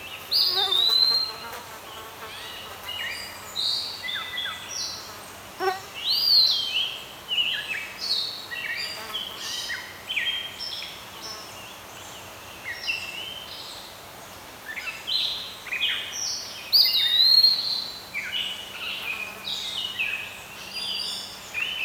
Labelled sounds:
Eastern Wood Pewee (Contopus virens)
- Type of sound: song